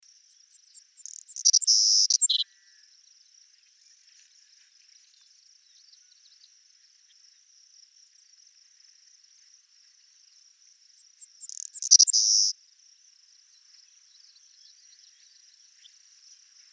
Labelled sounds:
Savannah Sparrow (Passerculus sandwichensis)
- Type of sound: song
- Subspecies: nevadensis
- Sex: male
- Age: adult
- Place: Ruby Lake National Wildlife Refuge, Elko County, Nevada, United States
- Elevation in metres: 1800
- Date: 2018-06-10 09:19
- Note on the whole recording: bad wind rattling a sign; two birds singing according to my annotation, both probably birds I have recorded earlier, but it was no longer simple to keep track of them